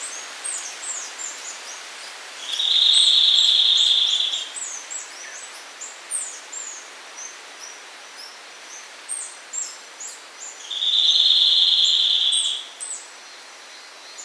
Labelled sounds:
Scalloped Antbird (Myrmoderus ruficauda)
- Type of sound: song